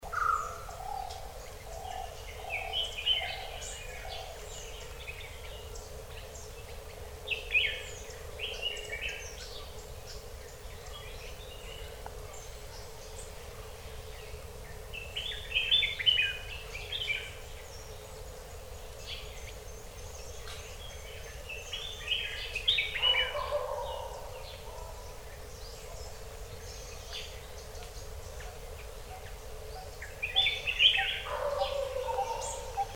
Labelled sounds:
Red-whiskered Bulbul (Pycnonotus jocosus)
- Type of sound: call, song
- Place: Matheran, Raigad, Maharashtra, India
- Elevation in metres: 800
- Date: 2019-01-14 11:00